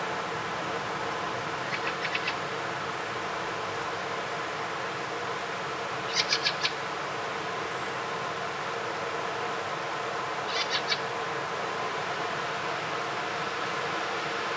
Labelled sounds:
Fieldfare (Turdus pilaris)
- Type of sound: nocturnal flight call
- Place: Montpellier, Hérault, Occitanie, France
- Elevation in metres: 40
- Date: 2022-12-01 00:06